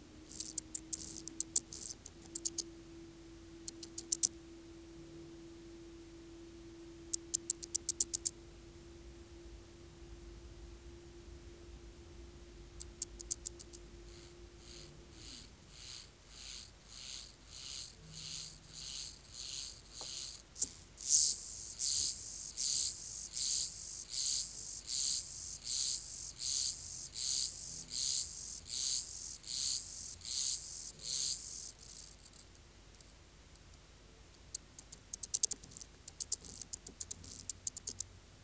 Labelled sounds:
Mottled Grasshopper (Myrmeleotettix maculatus)